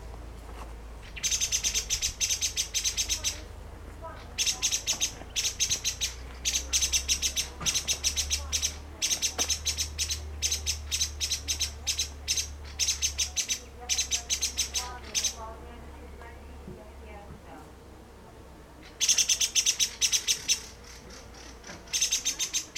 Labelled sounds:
Song Thrush (Turdus philomelos)
- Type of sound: alarm call